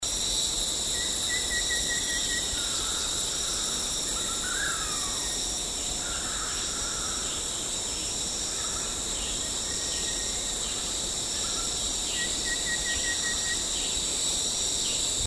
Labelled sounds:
Rufous-fronted Babbler (Cyanoderma rufifrons)
- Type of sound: song
- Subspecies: poliogaster
- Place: Borneo Rainforest Lodge, Danum Valley, Sabah, Borneo, Malaysia
- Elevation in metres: 300
- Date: 2009-08-09